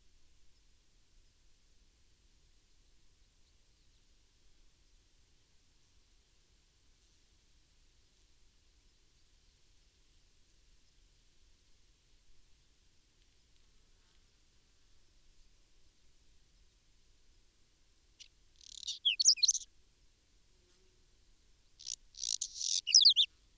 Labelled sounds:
Whinchat (Saxicola rubetra)
- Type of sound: song